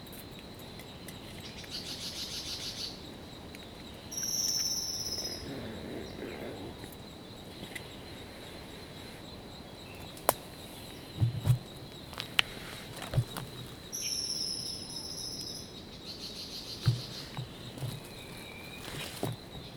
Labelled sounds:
Melanesian Thicketbird (Cincloramphus whitneyi)
- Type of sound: song